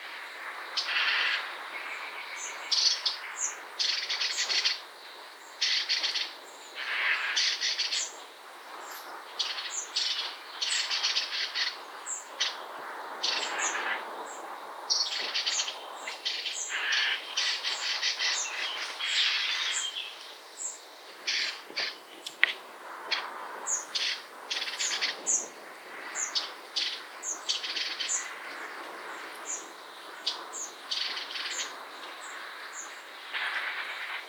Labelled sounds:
Eurasian Jay (Garrulus glandarius)
- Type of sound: call
- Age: juvenile
- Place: Valleraugue, Gard, Occitanie, France
- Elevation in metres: 1100
- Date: 2017-07-15 17:00